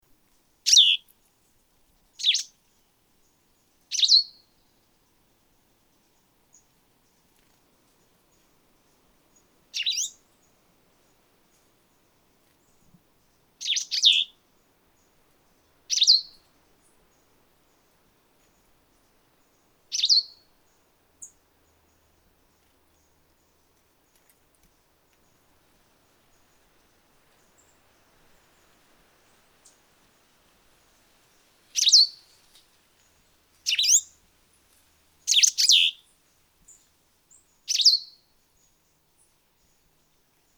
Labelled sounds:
Yellow-winged Vireo (Vireo carmioli)
- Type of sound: song
- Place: Providencia Road, Cerro de la Muerte, San Jose, Costa Rica
- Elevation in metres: 2900
- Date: 2011-02-08 17:30